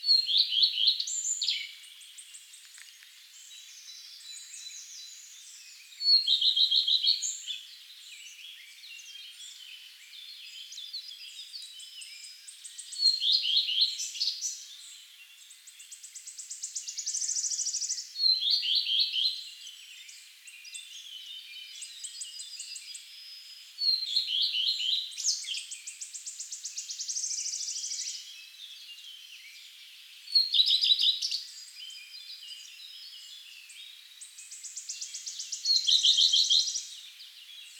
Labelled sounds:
Common Redstart (Phoenicurus phoenicurus)
- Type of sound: song